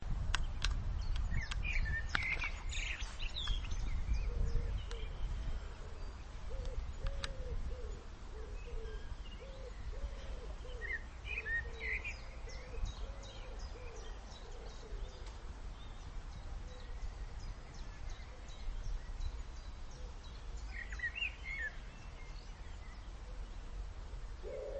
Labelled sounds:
Common Blackbird (Turdus merula)
- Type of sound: song
- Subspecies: merula
- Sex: male
- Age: adult
- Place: Gmina Kęty (near Kęty), Powiat oświęcimski, Małopolskie, Poland
- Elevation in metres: 280
- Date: 2021-05-14 18:35